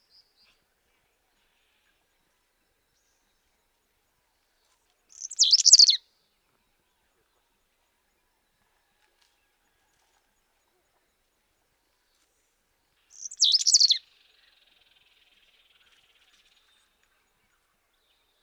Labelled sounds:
Cinnamon-breasted Bunting (Emberiza tahapisi)
- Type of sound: song